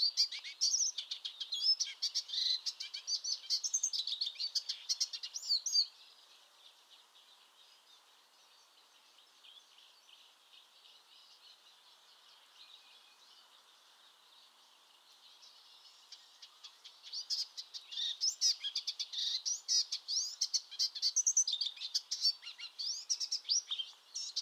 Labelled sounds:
Western Olivaceous Warbler (Iduna opaca)
- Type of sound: song